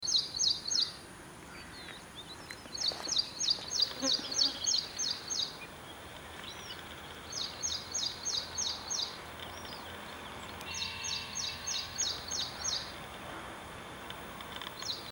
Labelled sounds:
Ashy Prinia (Prinia socialis)
- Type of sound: song
- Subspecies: socialis
- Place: Navelim Wetlands, North Goa, Goa, India
- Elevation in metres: 10
- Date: 2014-06-15 10:30